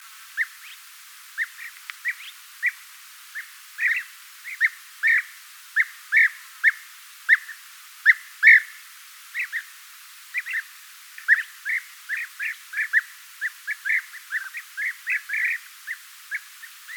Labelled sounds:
European Bee-eater (Merops apiaster)
- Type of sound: call, flight call
- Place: Machairas Forest near Vavatsinia, Nicosia, Cyprus
- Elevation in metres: 750
- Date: 2016-07-26 19:00
- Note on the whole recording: calls of several birds hunting overhead